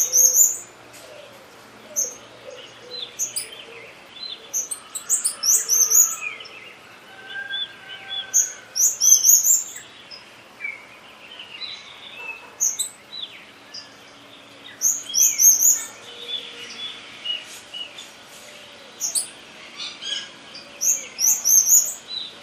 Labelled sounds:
Crowned Slaty Flycatcher (Griseotyrannus aurantioatrocristatus)
- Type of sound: song